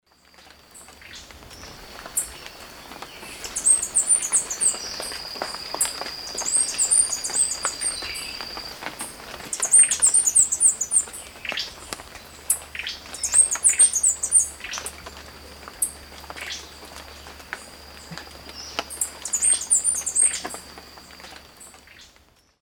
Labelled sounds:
Orange-billed Sparrow (Arremon aurantiirostris)
- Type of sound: call, song
- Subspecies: santarosae
- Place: El Oro: Reserva Buenaventura 9 km WNW Piñas, Ecuador
- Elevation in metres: 900